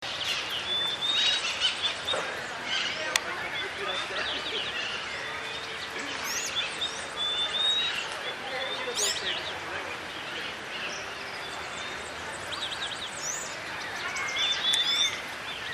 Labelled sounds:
Purple-throated Euphonia (Euphonia chlorotica)
- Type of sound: song
- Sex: male
- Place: São Lourenço, Minas Gerais, Brazil
- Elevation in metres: 900
- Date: 2011-09-21 11:00